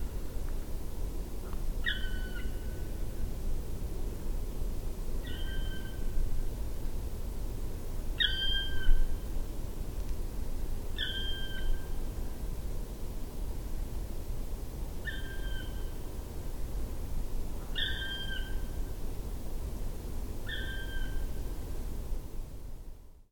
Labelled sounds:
Black Woodpecker (Dryocopus martius)